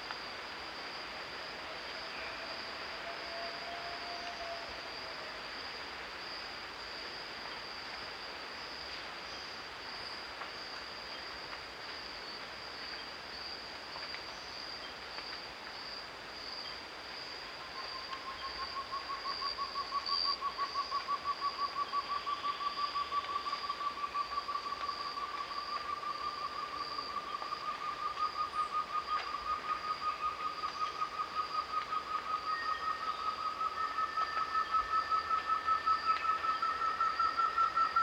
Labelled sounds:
Schwartz's Antthrush (Chamaeza turdina)
- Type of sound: song